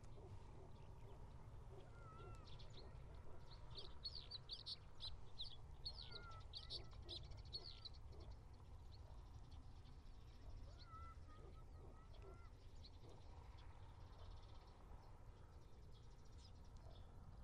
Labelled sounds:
Black-winged Snowfinch (Montifringilla adamsi)
- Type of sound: song